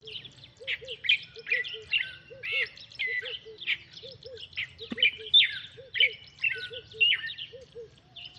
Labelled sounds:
Greater Blue-eared Starling (Lamprotornis chalybaeus)
- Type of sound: song
- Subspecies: sycobius
- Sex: male
- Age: adult
- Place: Mandegee farm, oloitoktok, Kenya
- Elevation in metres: 1500
- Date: 2023-04-17 16:24
- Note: sitting near the road on top of a tree